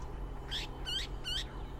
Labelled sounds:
Red-throated Wryneck (Jynx ruficollis)
- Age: adult
- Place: Wild Fig Farm, Wild Fig Country Estate, South Africa
- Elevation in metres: 900
- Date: 2018-12-30 14:30